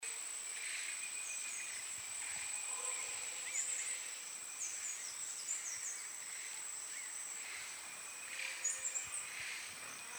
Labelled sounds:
Pale-tailed Barbthroat (Threnetes leucurus)
- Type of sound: call, song, calls and song at lek
- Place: Rio Chandless, Parque Estadual Chandless, Manoel Urbano, Acre, Brazil
- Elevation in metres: 190
- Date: 2008-02-16 10:40